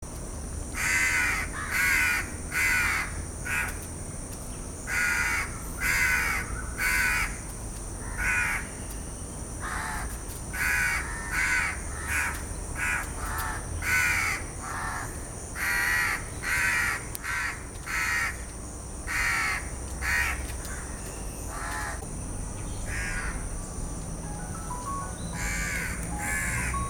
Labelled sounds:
House Crow (Corvus splendens)
- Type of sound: alarm call, call
- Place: Bardez (near Calangute), North Goa, Goa, India
- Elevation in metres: 10
- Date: 2014-11-13 10:00